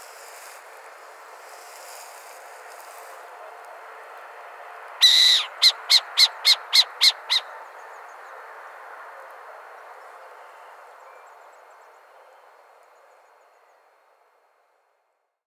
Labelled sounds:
Burrowing Owl (Athene cunicularia)
- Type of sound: alarm call